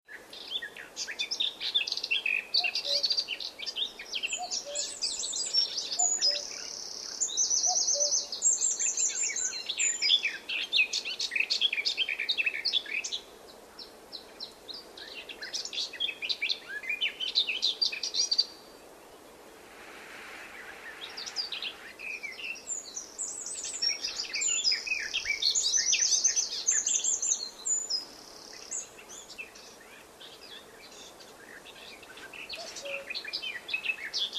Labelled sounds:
Garden Warbler (Sylvia borin)
- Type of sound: song
- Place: Sendim, Montalegre, Vila Real, Portugal
- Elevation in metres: 1100
- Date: 2019-06-16 12:35